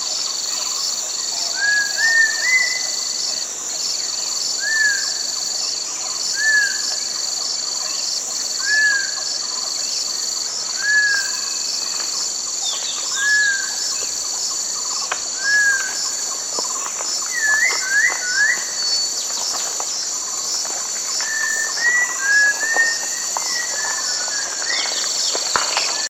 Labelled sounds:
Rufous-tailed Shama (Copsychus pyrropygus)
- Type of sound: song